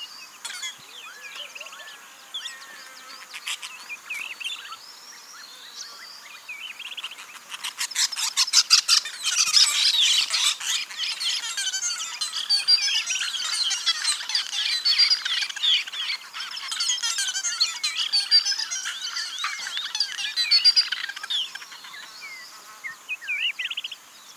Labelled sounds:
Lesser Masked Weaver (Ploceus intermedius)